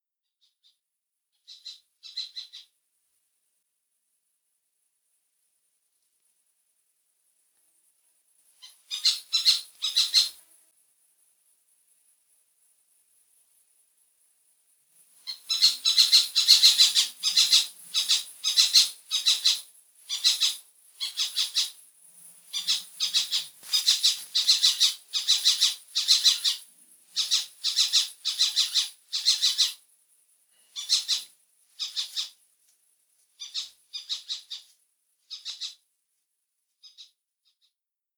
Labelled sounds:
Little Owl (Athene noctua)
- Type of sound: alarm call
- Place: San Marco dei Cavoti, Benevento, Campania, Italy
- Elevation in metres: 700
- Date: 2014-08-08 22:30